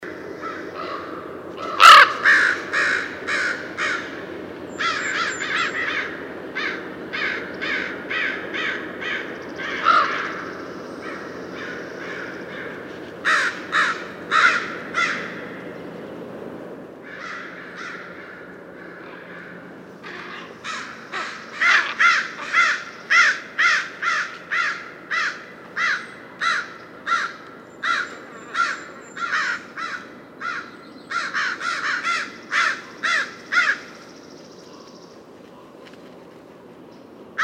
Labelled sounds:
Northern Raven (Corvus corax)
- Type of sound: call
- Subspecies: principalis
- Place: Jasper National Park (near Jasper), Division No. 15, Alberta, Canada
- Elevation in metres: 1100
- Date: 2014-06-12 07:02
- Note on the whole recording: at least 8 American Crows were trying to drive two Common Ravens out of the campground